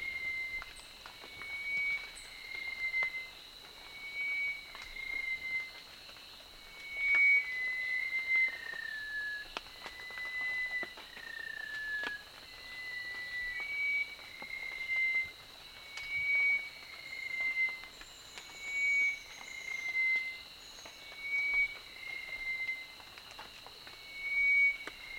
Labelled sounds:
Chestnut-breasted Wren (Cyphorhinus thoracicus)
- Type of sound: Dueto